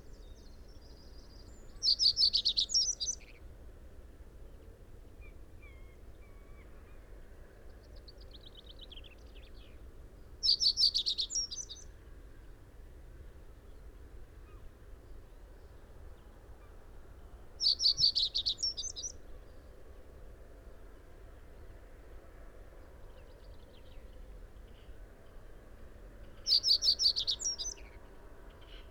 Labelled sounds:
Common Reed Bunting (Emberiza schoeniclus)
- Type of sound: song